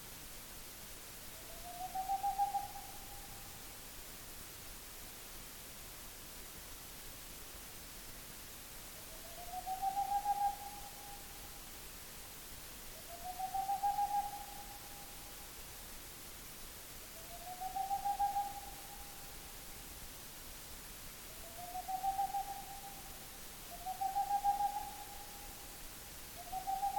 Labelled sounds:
Boreal Owl (Aegolius funereus)
- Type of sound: song